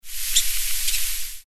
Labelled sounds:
Black-crested Finch (Lophospingus pusillus)
- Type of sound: song
- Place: San Jose de Las Salinas, Tulumba, Cordoba, Argentina
- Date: 2007-03-06